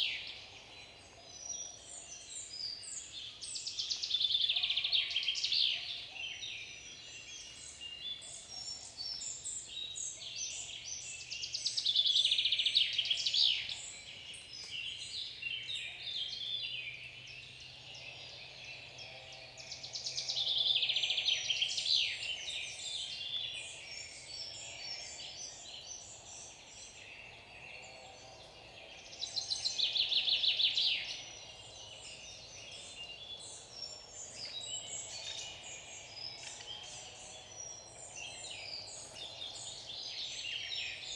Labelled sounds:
Common Chaffinch (Fringilla coelebs)
- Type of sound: song